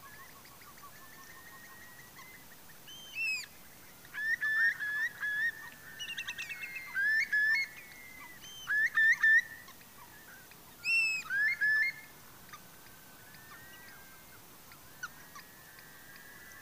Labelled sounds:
Eurasian Curlew (Numenius arquata)
- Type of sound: nocturnal flight call